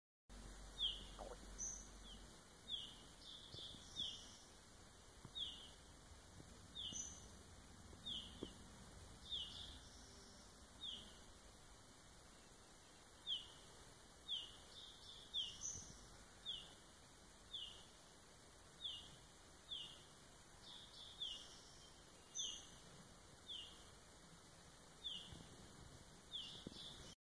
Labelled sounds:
Olive Warbler (Peucedramus taeniatus)
- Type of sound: call
- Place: Gila, Grant County, New Mexico, United States
- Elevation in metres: 2600
- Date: 2015-07-05 10:00
- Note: Another Olive Warbler can just be made out calling in the background